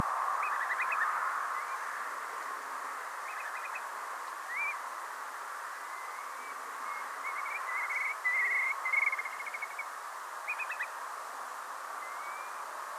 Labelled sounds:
Eurasian Whimbrel (Numenius phaeopus)
- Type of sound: flight call, song
- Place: Maarn, Utrechtse Heuvelrug, Utrecht, Netherlands
- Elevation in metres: 10
- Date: 2018-04-23 03:00